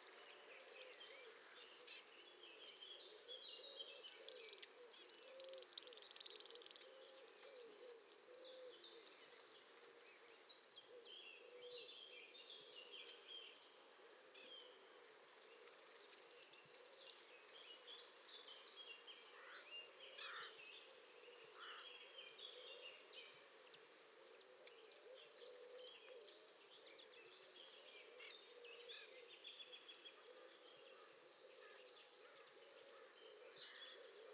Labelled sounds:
Common Grasshopper Warbler (Locustella naevia)